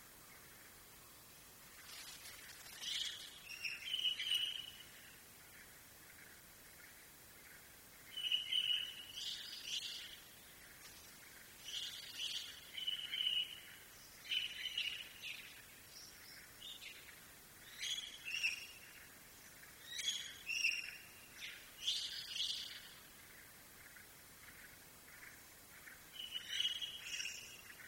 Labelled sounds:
Indochinese Green Magpie (Cissa hypoleuca)